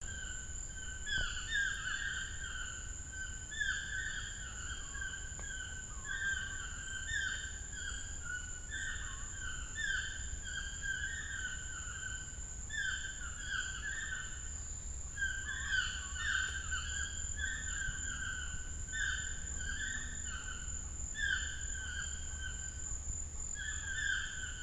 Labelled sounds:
Yellow-throated Toucan (Ramphastos ambiguus)
- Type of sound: song
- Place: Pipeline Road, Soberania National Park, Panama
- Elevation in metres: 70
- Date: 2017-03-03 07:11